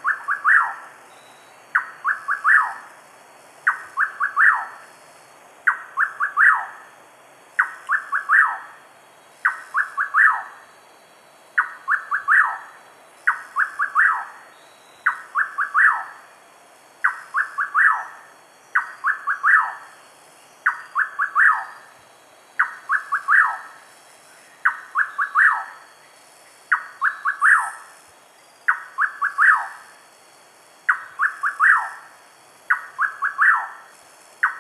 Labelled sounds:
Rufous Nightjar (Antrostomus rufus)
- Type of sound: song